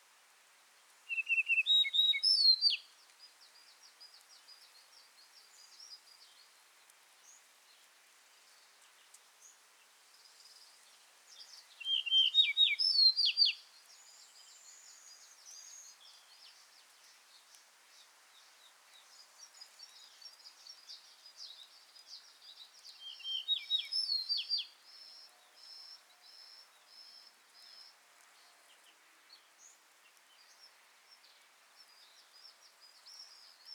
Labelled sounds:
Bluethroat (Luscinia svecica)
- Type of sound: song